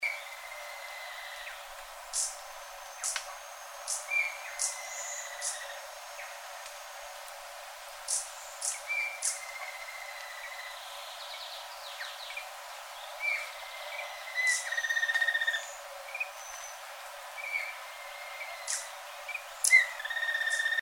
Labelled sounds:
Red-billed Emerald (Chlorostilbon gibsoni)
- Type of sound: song
- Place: Parque Nacional Natural Macuira, Colombia
- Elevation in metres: 500
- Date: 2005-07-05 08:00